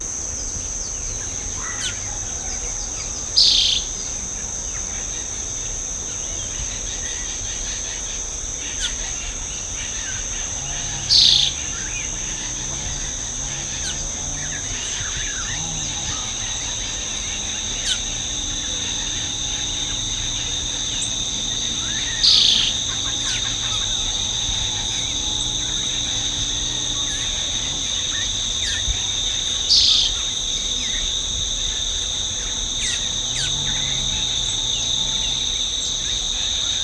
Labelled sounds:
Thick-billed Euphonia (Euphonia laniirostris)
- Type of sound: song
- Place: Hotel Tinamú Birding Nature Reserve, Colombia
- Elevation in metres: 1248
- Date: 2015-01-20 15:15
- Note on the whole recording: The Bird was seen but not vocalizing, so this cause some confusion to the identification. Open Area, near a feeder with bananas the bird was singing inside a Swinglia scrub, them come out to the feeder